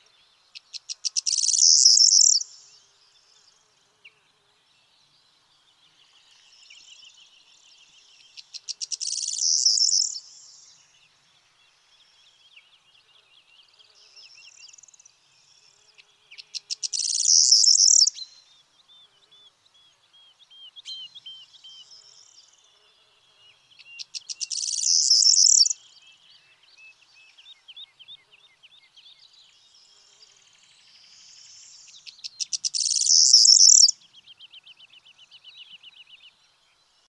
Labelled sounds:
Corn Bunting (Emberiza calandra)
- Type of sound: song